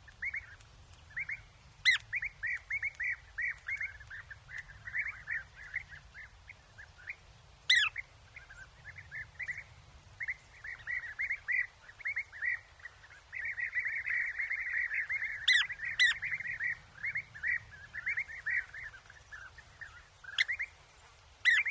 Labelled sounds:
European Bee-eater (Merops apiaster)